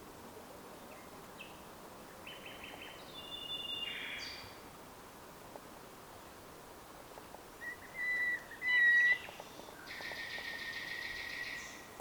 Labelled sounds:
Common Nightingale (Luscinia megarhynchos)
- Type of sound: song